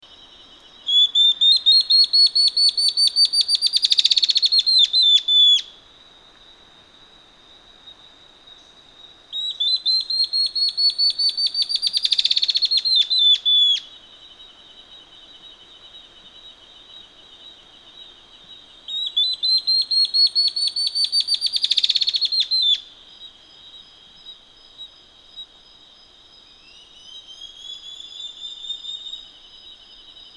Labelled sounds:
Ocellated Antbird (Phaenostictus mcleannani)
- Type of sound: song
- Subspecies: saturatus
- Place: Las Heliconias Lodge, Volcan Tenorio, Alajuela, Costa Rica
- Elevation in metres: 800
- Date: 2011-02-21 16:20
- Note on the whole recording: in response to playback; song from one of a pair (the other faintly audible a few times) of birds away from an antswarm, very territorial around a large patch of heliconias